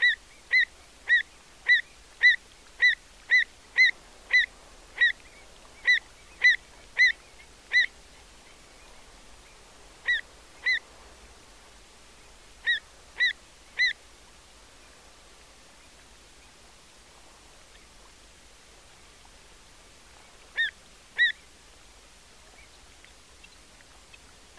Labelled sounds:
Pied Avocet (Recurvirostra avosetta)
- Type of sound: call